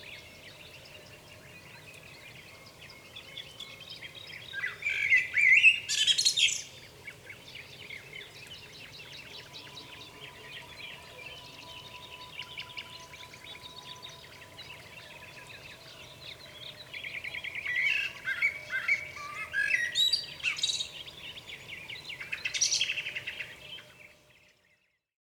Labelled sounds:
Common Blackbird (Turdus merula)
- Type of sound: song